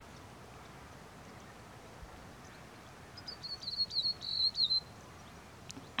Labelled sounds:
Scarlet Robin (Petroica boodang)
- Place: Naas at Apollo Rd, Australian Capital Territory, Australia
- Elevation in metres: 650
- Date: 2020-08-15 07:37